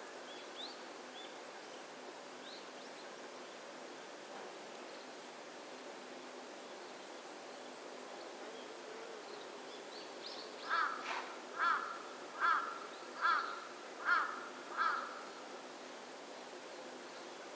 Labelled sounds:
Large-billed Crow (Corvus macrorhynchos)